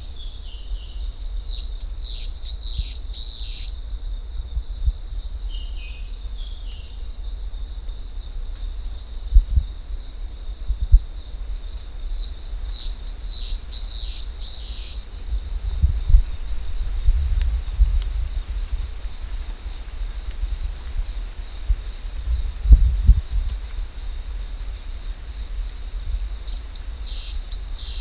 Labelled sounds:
Scaled Antbird (Drymophila squamata)